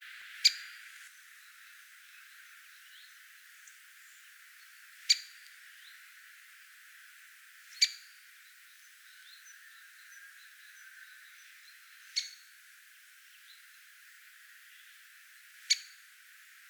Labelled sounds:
Great Spotted Woodpecker (Dendrocopos major)
- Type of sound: call
- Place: Westbroek, De Bilt, Utrecht, Netherlands
- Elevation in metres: 0
- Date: 2015-02-09 14:00